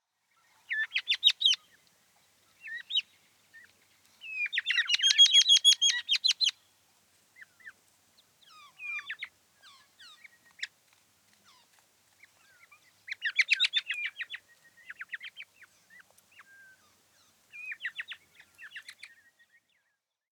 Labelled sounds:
Chestnut-crowned Babbler (Pomatostomus ruficeps)
- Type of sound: call
- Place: Bowra Station, near Cunnamulla, Queensland, Australia
- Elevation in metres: 200
- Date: 2018-08-20 08:30